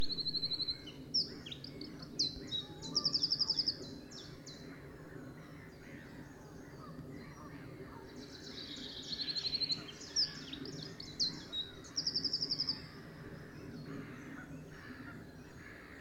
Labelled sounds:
Eurasian Wren (Troglodytes troglodytes)
- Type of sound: aberrant
- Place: De Zoom - Kalmthoutse Heide (near Essen), Antwerpen, Vlaanderen, Belgium
- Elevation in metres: 20
- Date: 2020-03-16 00:00